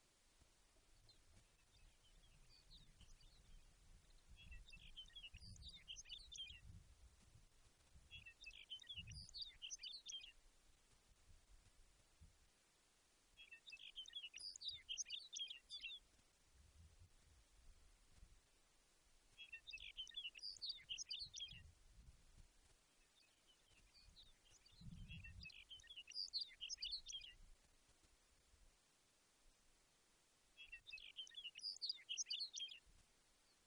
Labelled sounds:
Lapland Longspur (Calcarius lapponicus)
- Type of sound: song
- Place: Kurupa Lake, Alaska, United States
- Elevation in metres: 936
- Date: 2017-05-19